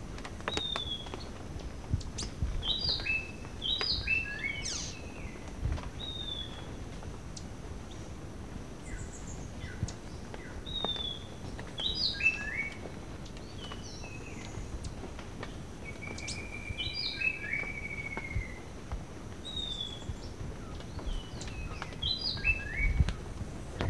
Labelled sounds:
Tawny-faced Gnatwren (Microbates cinereiventris)
- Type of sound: song